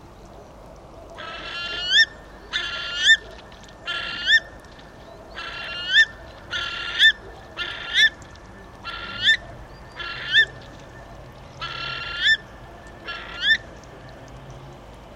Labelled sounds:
Eurasian Curlew (Numenius arquata)
- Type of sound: call